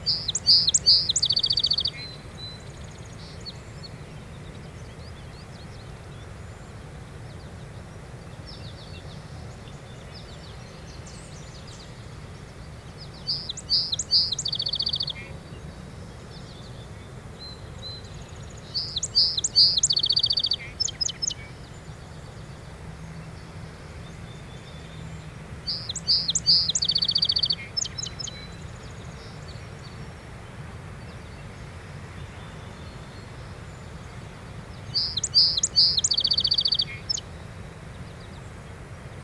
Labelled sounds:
Song Sparrow (Melospiza melodia)
- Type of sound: song